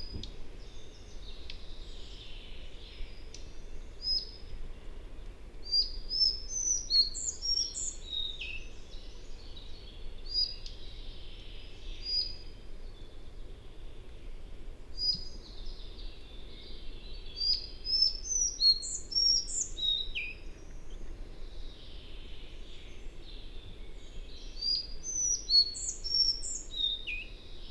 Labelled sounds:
Collared Flycatcher (Ficedula albicollis)